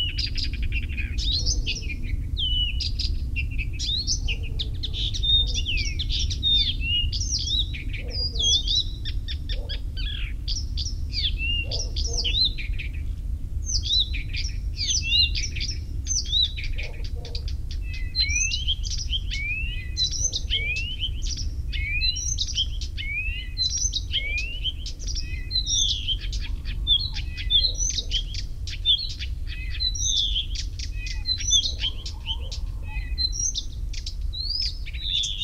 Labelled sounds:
Blyth's Reed Warbler (Acrocephalus dumetorum)